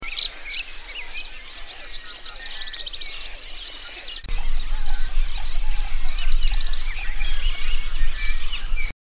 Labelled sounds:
Wilson's Warbler (Cardellina pusilla)
- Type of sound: song
- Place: 3 km south of Fishing Lake, SK, Canada
- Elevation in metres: 350
- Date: 2013-05-28 04:40
- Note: bird visually seen Recorded on a Marantz PMD661 recorder using a Sennheiser ME66 microphone